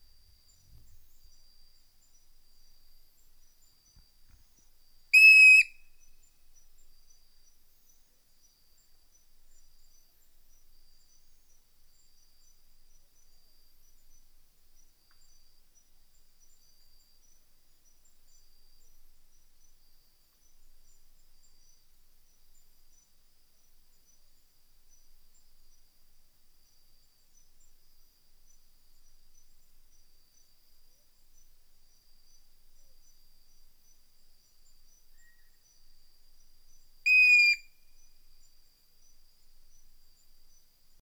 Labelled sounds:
Solomons Frogmouth (Rigidipenna inexpectata)
- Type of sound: call